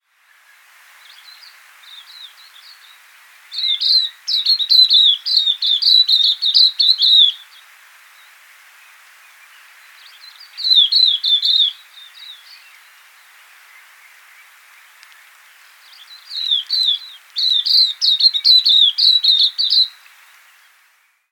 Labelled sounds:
Silvereye (Zosterops lateralis)
- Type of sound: song
- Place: Campbell Island, New Zealand
- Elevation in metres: 70
- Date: 2017-11-22 15:00
- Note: Recording equipment: Marantz PMD-661 mkIII / Sennheiser ME 67 Recording modified with Audacity 2.2.0: - normalized (-1.0 dB) - high pass filter 2000 Hz /rolloff 24 dB - fade in / fade out